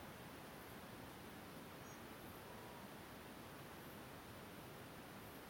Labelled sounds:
Spotted Flycatcher (Muscicapa striata)
- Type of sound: nocturnal flight call
- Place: Great Britain (near Malmesbury), Wiltshire, England, United Kingdom
- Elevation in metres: 80
- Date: 2020-09-10 00:59